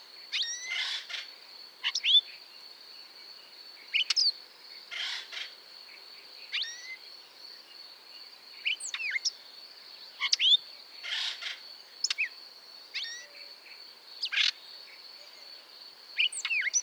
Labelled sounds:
Hooded Oriole (Icterus cucullatus)
- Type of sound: dawn song